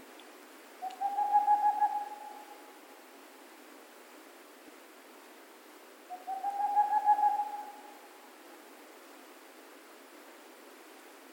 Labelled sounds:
Boreal Owl (Aegolius funereus)
- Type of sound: song
- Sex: male
- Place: Gmina Krzynowłoga Mała (near Grabowo-Zawady), Przasnysz County, Masovian Voivodeship, Poland
- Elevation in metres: 190
- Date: 2013-05-02 21:00
- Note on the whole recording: Same bird XC132606 Coniferous forest. Recording distance ca 25-30 m. Deer in the background